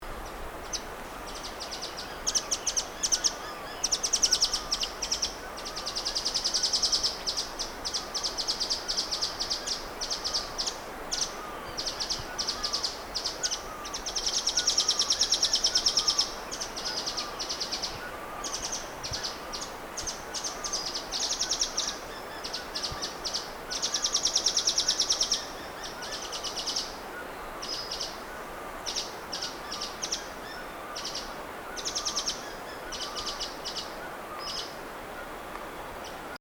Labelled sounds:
Beautiful Nuthatch (Sitta formosa)
- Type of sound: song
- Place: Bompu, Arunachal Pradesh, India
- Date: 2009-02-17
- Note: Two birds calling from high tree